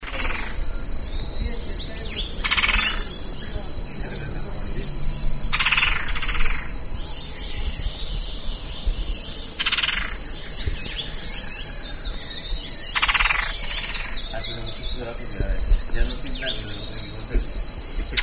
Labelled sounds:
Slaty Spinetail (Synallaxis brachyura)
- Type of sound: song
- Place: Vereda Cumaca, Municipio de Tibacuy, Cundinamarca, Colombia
- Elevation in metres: 1510
- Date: 2010-01-02 07:00